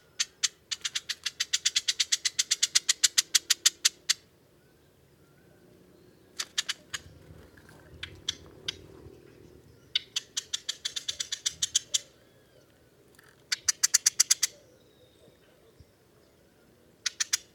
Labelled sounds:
Long-billed Wren (Cantorchilus longirostris)
- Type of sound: call